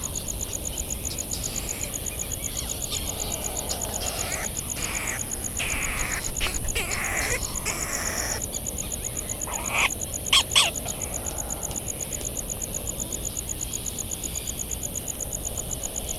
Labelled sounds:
Bonin Petrel (Pterodroma hypoleuca)